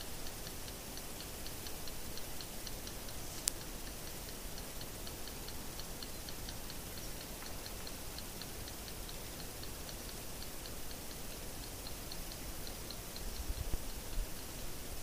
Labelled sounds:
Yellow Rail (Coturnicops noveboracensis)
- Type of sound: song
- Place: Winema National Forest (near Klamath Falls), Klamath County, Oregon, United States
- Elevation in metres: 1300
- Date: 2014-06-03 21:01
- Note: I increased the volume, but the recording is otherwise unedited. Lots of background hiss. Sorry about that! Recorded about 20 minutes after sunset at a fresh water spring adjacent to Upper Klamath National Wildlife Refuge